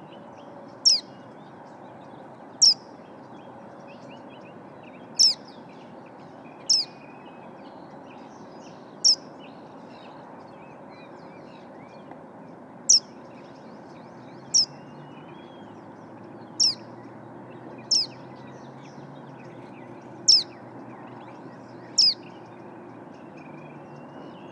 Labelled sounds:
Verdin (Auriparus flaviceps)
- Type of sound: call